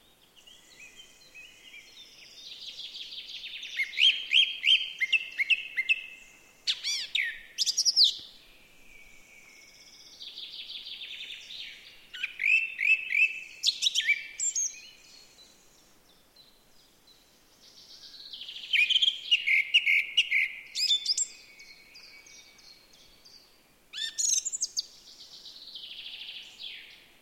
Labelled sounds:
Song Thrush (Turdus philomelos)
- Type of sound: song